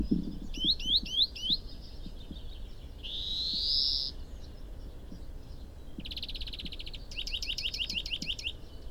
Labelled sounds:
European Greenfinch (Chloris chloris)
- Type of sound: call
- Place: Bonrepos, Hautes-Pyrénées, Occitanie, France
- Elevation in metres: 500
- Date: 2017-04-06 09:30
- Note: Tascam DR05 - Parabole Wildtronic - 65 BONREPOS, La Gouteyre le 6 avril 2017, 9h39